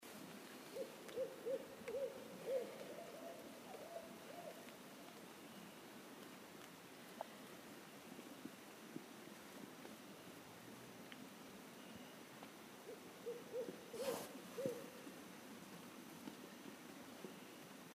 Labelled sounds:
Fulvous Owl (Strix fulvescens)
- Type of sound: song
- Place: Campamento El Triunfo, Chiapas, Mexico
- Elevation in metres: 1900
- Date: 2015-03-23 01:34
- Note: probably one of the same territories as recorded before